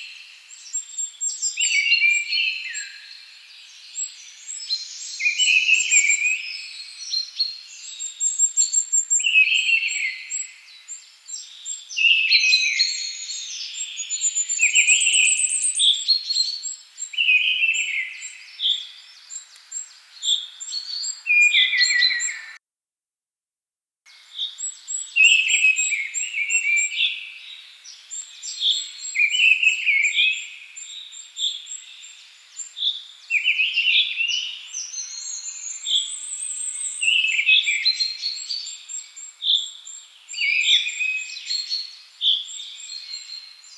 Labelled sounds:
Mistle Thrush (Turdus viscivorus)
- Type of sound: song